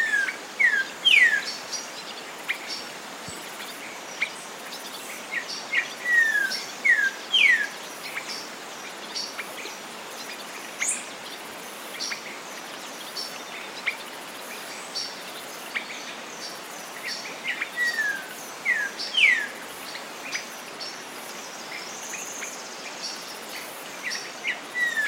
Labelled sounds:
Blue-grey Saltator (Saltator coerulescens)
- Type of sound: song